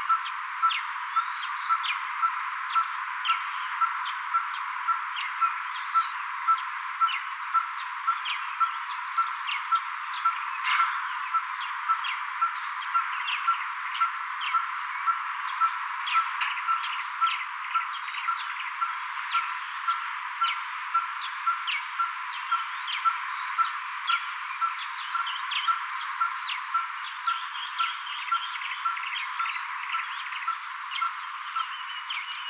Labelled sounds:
Red-fronted Tinkerbird (Pogoniulus pusillus)
- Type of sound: song